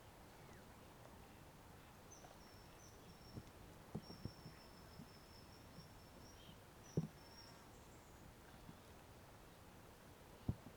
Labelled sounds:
Common Kingfisher (Alcedo atthis)
- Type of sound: call, flight call
- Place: Gmina Milicz, Milicz County, Dolnośląskie, Poland
- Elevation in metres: 90
- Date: 2020-08-14 16:00
- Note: Fish pond complex. Recorder zoom H1N. No edit